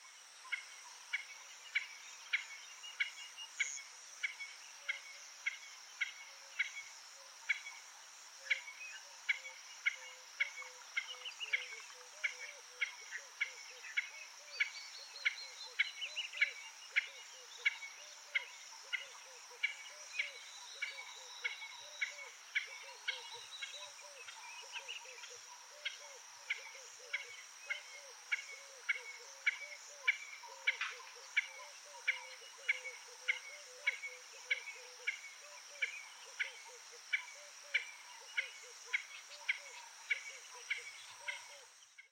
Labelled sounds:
Red-necked Spurfowl (Pternistis afer)
- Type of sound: call
- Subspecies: cranchii
- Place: Nsele, Kinshasa, Congo (Democratic Republic)
- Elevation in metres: 280
- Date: 2016-05-29 07:00
- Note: Calling repeatedly, fairly soft calls